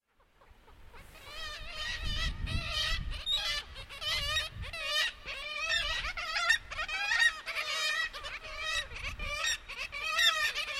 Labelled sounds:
Black-legged Kittiwake (Rissa tridactyla)
- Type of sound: call, flight call
- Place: Vardo, Vardø kommune, Finnmark, Norway
- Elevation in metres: 0
- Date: 2018-03-30 17:00
- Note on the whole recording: Birds calling at small colony on buildings at edge of Vardo